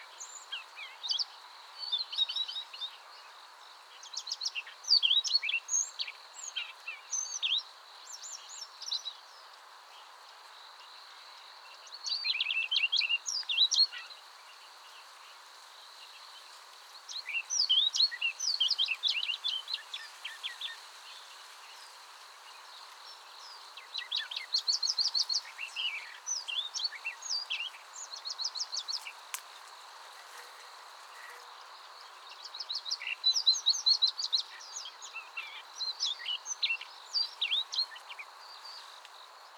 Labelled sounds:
Siberian Rubythroat (Calliope calliope)
- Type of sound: subsong